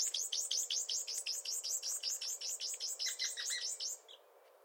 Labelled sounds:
Santa Marta Brushfinch (Atlapetes melanocephalus)
- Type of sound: call
- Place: Ciénaga, Magdalena, Colombia
- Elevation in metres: 2500
- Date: 2016-12-20 08:00